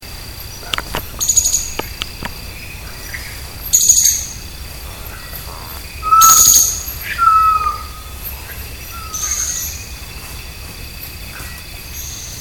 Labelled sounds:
Bukidnon Woodcock (Scolopax bukidnonensis)
- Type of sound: masl approx call
- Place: Mt Talomo Mindanao, Philippines
- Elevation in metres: 1000
- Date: 2014-03-04 19:00